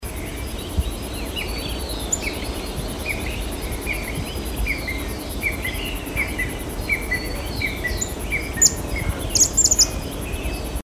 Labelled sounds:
Great Rufous Woodcreeper (Xiphocolaptes major)
- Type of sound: song
- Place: Santiago del Estero: Destacamento El Guayacán, PN Copo, Argentina
- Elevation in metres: 180
- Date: 2021-11-14 05:55